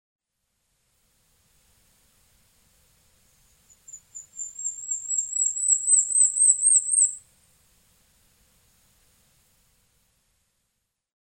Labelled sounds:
Brown-capped Whitestart (Myioborus brunniceps)
- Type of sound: Song
- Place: Sierra Chica, Villa Gral Belgrano, Calamuchita, Cordoba, Argentina
- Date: 2002-11-29